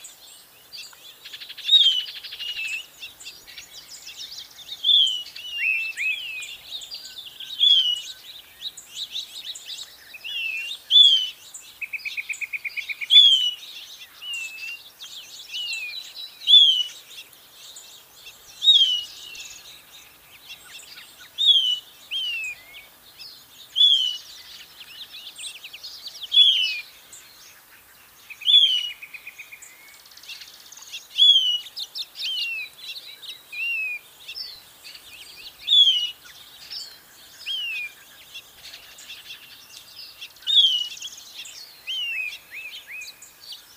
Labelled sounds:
Say's Phoebe (Sayornis saya)